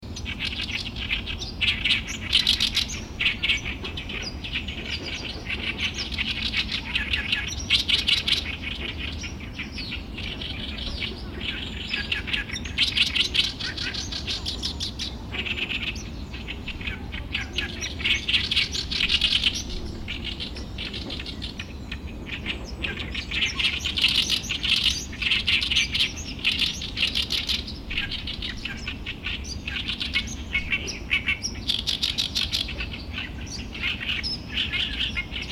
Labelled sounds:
Oriental Reed Warbler (Acrocephalus orientalis)
- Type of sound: song
- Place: Beijing, Yuanmingyuan Park, China
- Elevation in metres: 50
- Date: 2022-05-24 06:30